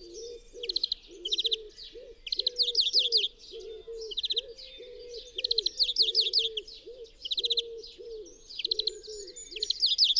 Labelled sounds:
European Greenfinch (Chloris chloris)